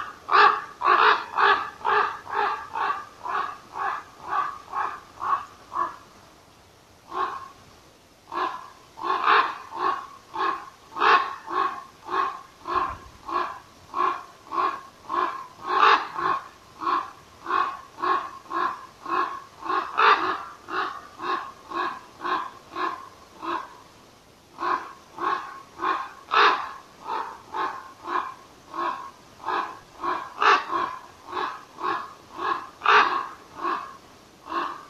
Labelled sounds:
Northern Raven (Corvus corax)
- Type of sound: call